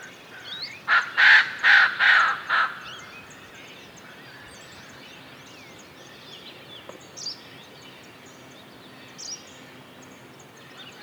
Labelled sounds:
Koklass Pheasant (Pucrasia macrolopha)
- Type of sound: song